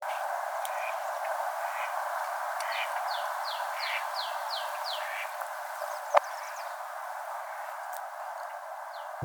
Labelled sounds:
Mallard (Anas platyrhynchos)
- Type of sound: flight call
- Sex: male
- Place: Shieli District, Kyzylorda Province, Kazakhstan
- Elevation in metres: 140
- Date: 2014-05-02 05:00